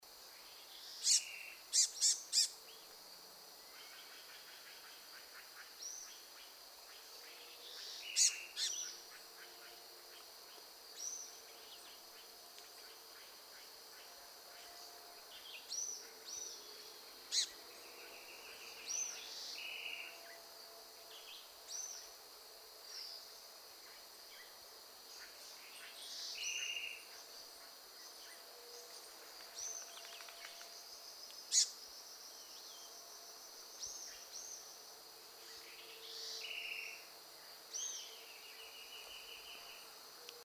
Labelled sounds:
Red-legged Honeycreeper (Cyanerpes cyaneus)
- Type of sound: alarm call
- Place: União Biological Reserve, Casimiro de Abreu / Rio das Ostras, Rio de Janeiro, Brazil
- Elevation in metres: 50
- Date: 2014-07-06 07:01